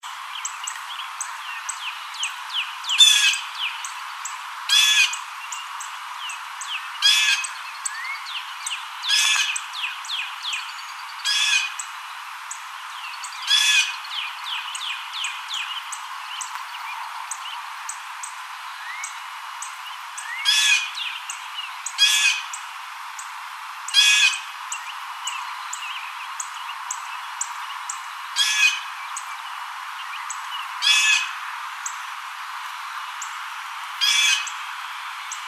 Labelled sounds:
Blue Jay (Cyanocitta cristata)
- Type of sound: call
- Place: 1, Charlotte (near Charlotte), Mecklenburg, North Carolina, United States
- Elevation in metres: 190
- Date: 2013-04-25 10:30